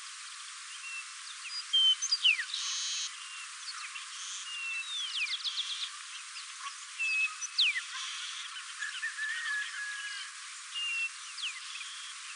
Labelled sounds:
Peruvian Meadowlark (Leistes bellicosus)
- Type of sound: song